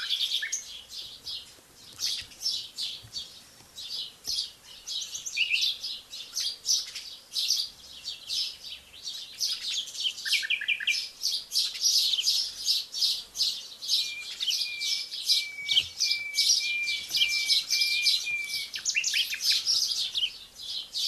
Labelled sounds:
House Sparrow (Passer domesticus)